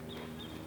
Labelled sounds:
Parrot Crossbill (Loxia pytyopsittacus)
- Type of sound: call
- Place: Wistinghauser Senne, Oerlinghausen, North Rhine-Westphalia, Germany
- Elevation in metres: 200
- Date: 2017-10-15 15:00